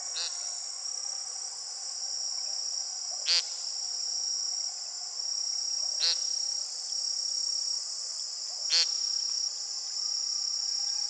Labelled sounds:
American Woodcock (Scolopax minor)
- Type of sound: song